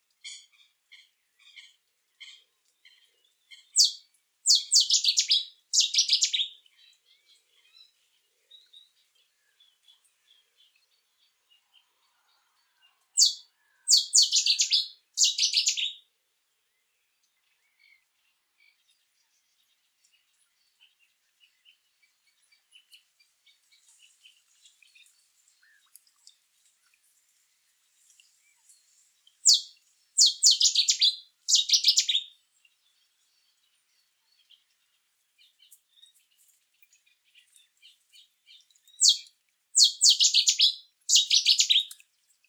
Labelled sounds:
Cetti's Warbler (Cettia cetti)
- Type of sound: song
- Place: Hensies, Hainaut, Wallonie, Belgium
- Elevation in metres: 20
- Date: 2019-05-17 06:00